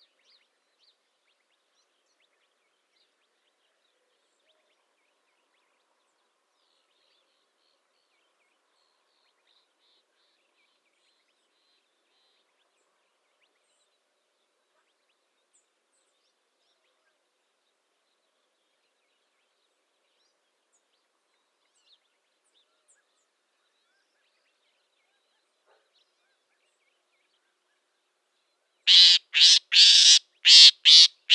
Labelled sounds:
Loggerhead Shrike (Lanius ludovicianus)